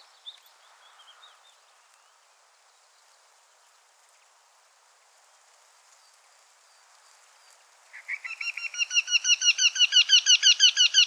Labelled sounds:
Eurasian Wryneck (Jynx torquilla)
- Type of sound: song